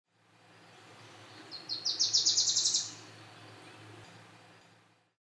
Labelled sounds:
Wilson's Warbler (Cardellina pusilla)
- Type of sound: song
- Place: Discovery Park, King Co., WA, United States
- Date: 2012-07-12 09:30